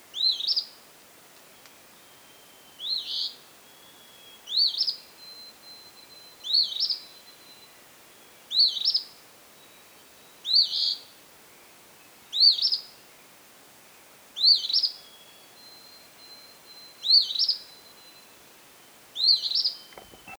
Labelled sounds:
Eastern Phoebe (Sayornis phoebe)
- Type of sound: song